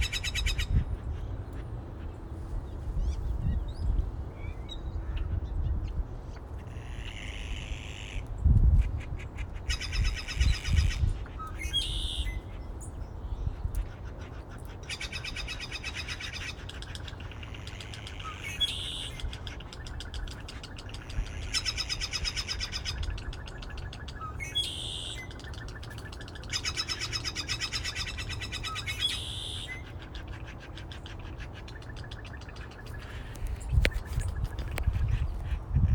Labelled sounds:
Steller's Jay (Cyanocitta stelleri)
- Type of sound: call